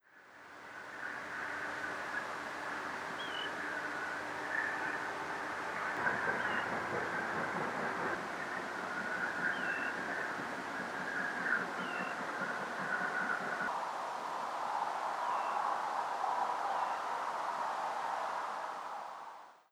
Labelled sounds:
Common Tern (Sterna hirundo)
- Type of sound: nocturnal flight call
- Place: Tartu, Tartu City, Tartu maakond, Estonia
- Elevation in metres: 70
- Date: 2021-09-16 03:00
- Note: Sterna hirundo. Also S Wroza agreed on this ID. HPF NR